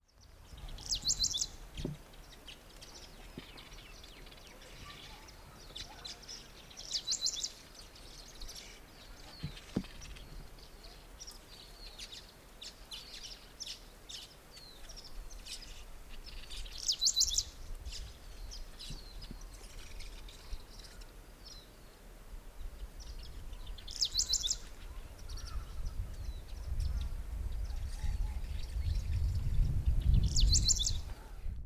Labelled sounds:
Cinnamon-breasted Bunting (Emberiza tahapisi)
- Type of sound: song
- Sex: male
- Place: Ayn Hamran, Dhofar, Oman
- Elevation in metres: 90
- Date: 2018-11-30 12:30
- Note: Same bird as featured in XC445323